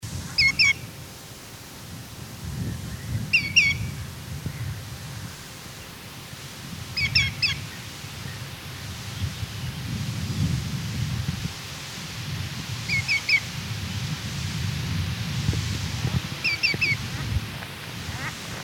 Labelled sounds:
Common Greenshank (Tringa nebularia)
- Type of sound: flight call
- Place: Tipperne, Denmark
- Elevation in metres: 0
- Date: 1982-07-24